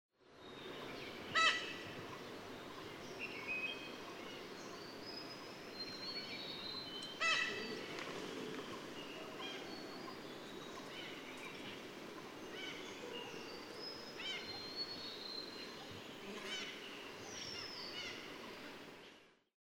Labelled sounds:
Red-breasted Parakeet (Psittacula alexandri)